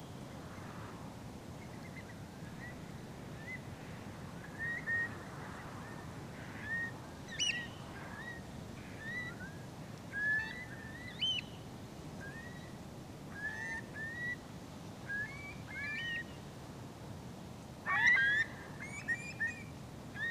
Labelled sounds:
Eurasian Curlew (Numenius arquata)
- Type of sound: nocturnal flight call
- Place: Ireland (near Ballyvoge), Cork, County Cork, Ireland
- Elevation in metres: 50
- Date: 2021-08-24 02:00